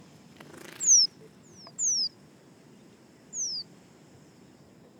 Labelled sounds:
Chinese Penduline Tit (Remiz consobrinus)
- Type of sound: flight call
- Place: Mai Po Nature Reserve, New Territories, Hong Kong, China
- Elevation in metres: 10
- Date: 2021-11-19 08:30
- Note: Released from hand after ringing